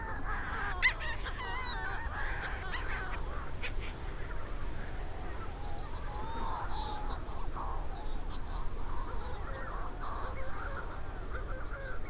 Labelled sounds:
Manx Shearwater (Puffinus puffinus)
- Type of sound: call, flight call
- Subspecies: puffinus
- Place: Marloes and St. Brides, Pembrokeshire, Wales, United Kingdom
- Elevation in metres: 20
- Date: 2016-05-17 23:39